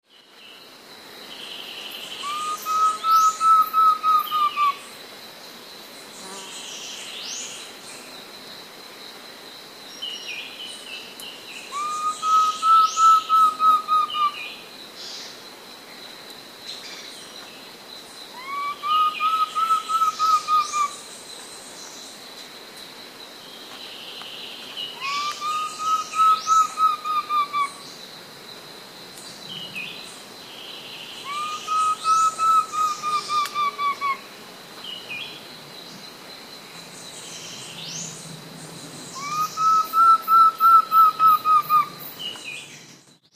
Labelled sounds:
Plumbeous Antvireo (Dysithamnus plumbeus)
- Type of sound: song
- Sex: male
- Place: Balbina forest, Bandeira, MG, Brazil
- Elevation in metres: 850
- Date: 2013-01-09 09:00